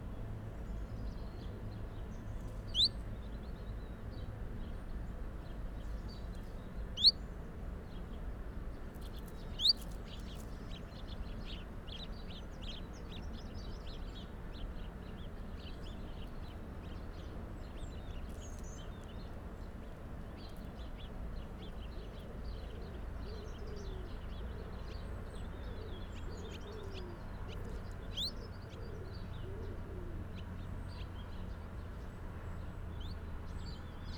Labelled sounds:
Willow Warbler (Phylloscopus trochilus)
- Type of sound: call
- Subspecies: trochilus
- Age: adult
- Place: Ryedale District, (near Helperthorpe), North Yorkshire, England, United Kingdom
- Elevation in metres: 80
- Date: 2020-09-02 08:07